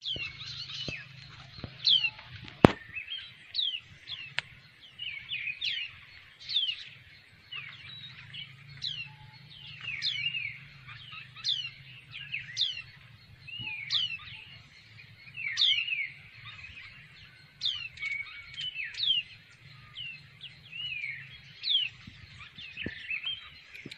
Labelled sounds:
Broad-ringed White-eye (Zosterops eurycricotus)
- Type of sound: call
- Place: Loitokitok forest near the outward bound school, Kenya
- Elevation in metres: 1800
- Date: 2021-05-12 9:30